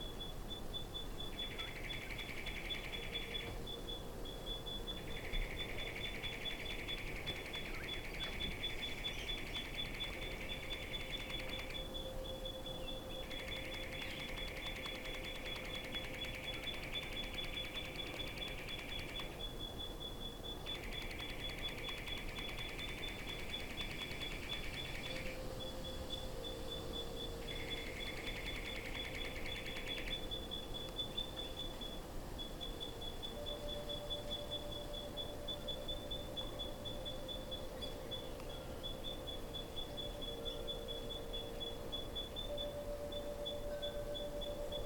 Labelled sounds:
Eastern Spinebill (Acanthorhynchus tenuirostris)